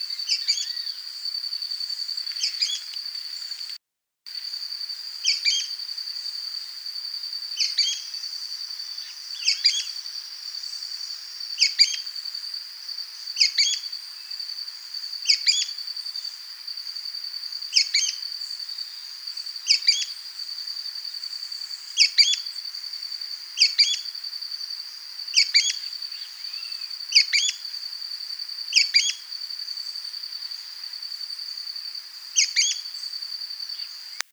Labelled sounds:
Sooty-fronted Spinetail (Synallaxis frontalis)
- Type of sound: song